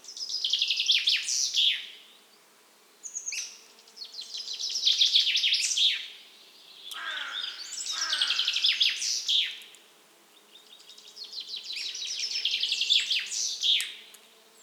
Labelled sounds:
Common Chaffinch (Fringilla coelebs)
- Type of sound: song